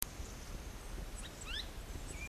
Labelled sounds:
Azara's Spinetail (Synallaxis azarae)
- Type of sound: Call
- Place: La Lana, San Pedro de los Milagros, Antioquia, Colombia
- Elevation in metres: 2650